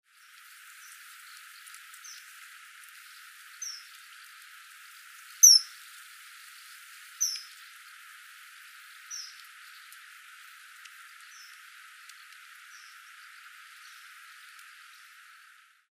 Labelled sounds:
Common Kingfisher (Alcedo atthis)
- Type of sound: call
- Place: Middle Vistula, Warsaw, Poland
- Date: 2009-07-21 15:20